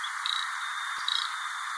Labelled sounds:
Greater Roadrunner (Geococcyx californianus)
- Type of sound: bill snaps
- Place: Yuma East Wetlands, Yuma, Arizona, United States
- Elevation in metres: 40
- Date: 2020-04-06 07:00
- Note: Bill snap